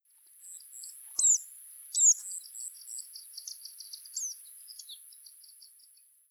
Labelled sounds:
Red-throated Pipit (Anthus cervinus)
- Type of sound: flight call
- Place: That Luang lake & fields, Vientiane Prefecture, Laos
- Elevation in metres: 160
- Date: 2020-10-17 08:00